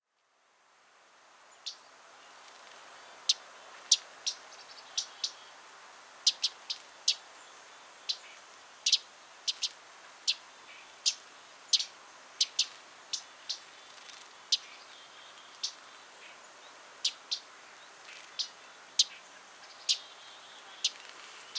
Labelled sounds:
Common Yellowthroat (Geothlypis trichas)
- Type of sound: call
- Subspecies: arizela
- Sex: female
- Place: Dungeness Recreation Area, Clallam County, Washington, United States
- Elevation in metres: 40
- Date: 2015-08-11 07:30